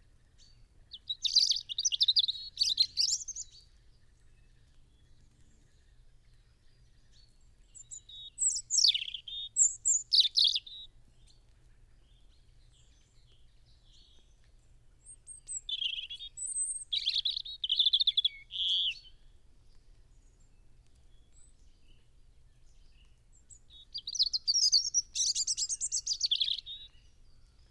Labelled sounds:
European Robin (Erithacus rubecula)
- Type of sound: song